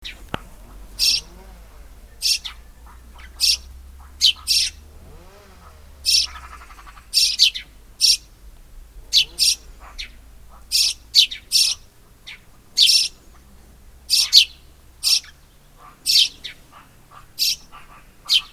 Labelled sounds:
Eurasian Tree Sparrow (Passer montanus)
- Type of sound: call, song
- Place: Kilemarskiy rayon, Respublika Mariy El, Russian Federation
- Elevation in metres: 100
- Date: 2016-04-02 07:30